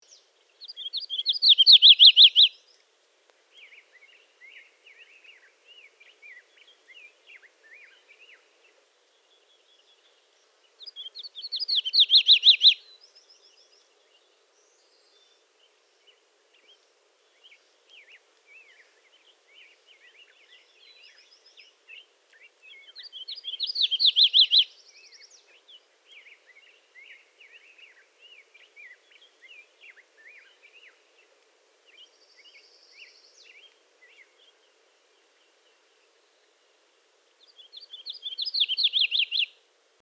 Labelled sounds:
Painted Whitestart (Myioborus pictus)
- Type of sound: song
- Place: Boot Springs, Big Bend National Park, Brewster Co., Texas, United States
- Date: 2009-05-18 09:45